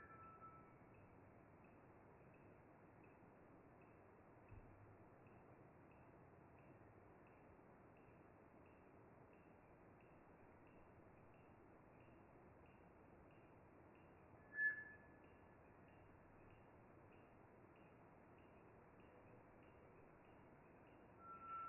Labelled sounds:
Solitary Tinamou (Tinamus solitarius)
- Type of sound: call